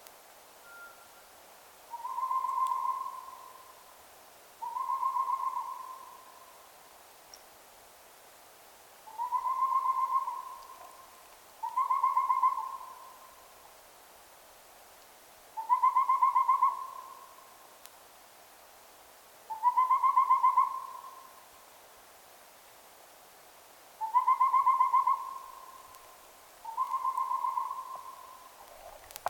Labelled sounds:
Boreal Owl (Aegolius funereus)
- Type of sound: song